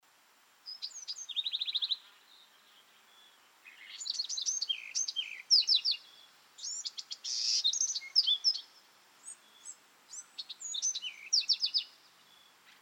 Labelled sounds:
Bewick's Wren (Thryomanes bewickii)
- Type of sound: call, song
- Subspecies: charienturus
- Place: Old Mission Dam, San Diego River, San Diego County, United States
- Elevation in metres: 100
- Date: 1995-07-18